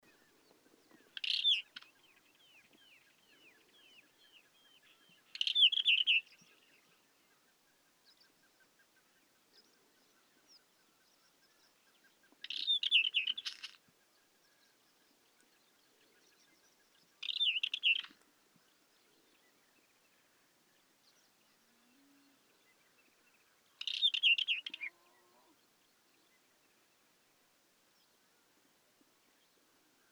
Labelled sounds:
Isabelline Wheatear (Oenanthe isabellina)
- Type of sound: song, song flight
- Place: Telmen Nuur, Mongolia
- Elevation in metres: 2170
- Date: 2013-05-26 07:32